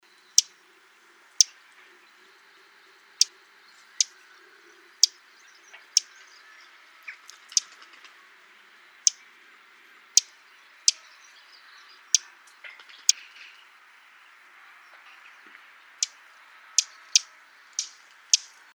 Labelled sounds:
Dusky Warbler (Phylloscopus fuscatus)
- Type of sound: call
- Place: Vicognepark, Bredene, West-Vlaanderen, Belgium
- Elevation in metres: 0
- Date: 2020-12-08